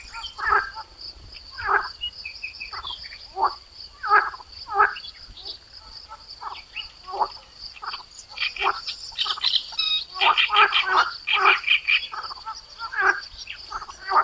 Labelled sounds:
Great Reed Warbler (Acrocephalus arundinaceus)
- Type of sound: song